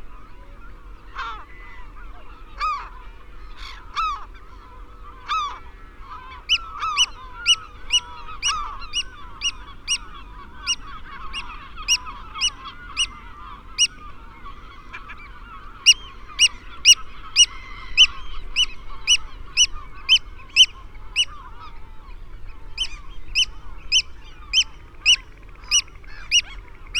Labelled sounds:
Eurasian Oystercatcher (Haematopus ostralegus)